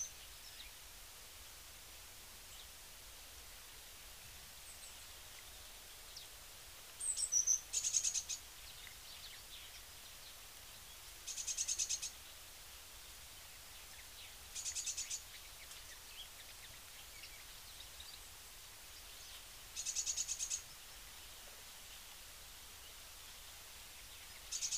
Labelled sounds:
Eurasian Blue Tit (Cyanistes caeruleus)